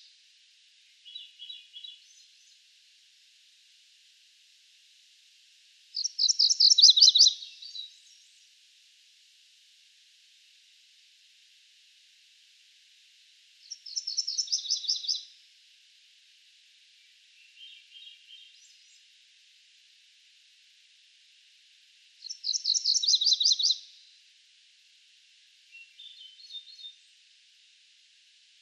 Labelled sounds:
MacGillivray's Warbler (Geothlypis tolmiei)
- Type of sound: song